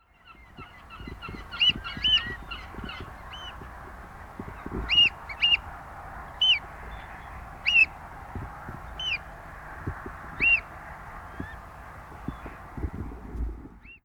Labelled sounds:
Eurasian Oystercatcher (Haematopus ostralegus)
- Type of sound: call
- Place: Oesterdam, Netherlands
- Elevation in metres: 0
- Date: 2010-12-06 12:00